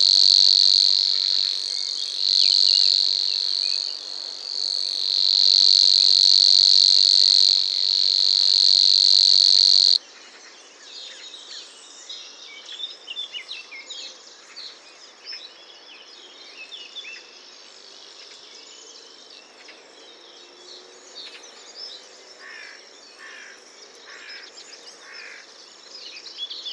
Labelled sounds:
Savi's Warbler (Locustella luscinioides)